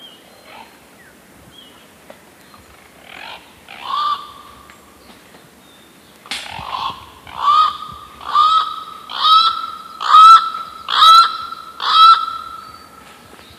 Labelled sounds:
Channel-billed Cuckoo (Scythrops novaehollandiae)
- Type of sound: flight call
- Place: Fevari, Com, Lautem, East Timor
- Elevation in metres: 110
- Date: 2004-11-03 06:10
- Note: Australian visitor; possibly breeding visitor; regular November to April